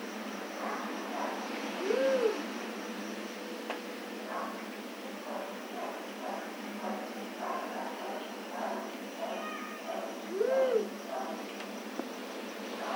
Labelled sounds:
Striped Owl (Asio clamator)
- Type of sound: song